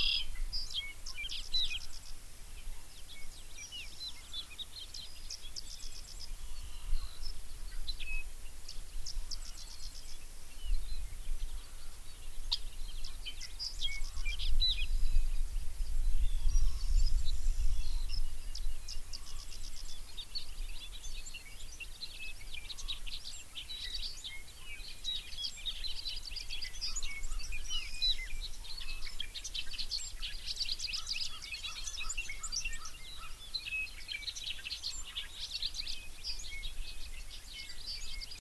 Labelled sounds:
Bobolink (Dolichonyx oryzivorus)
- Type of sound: song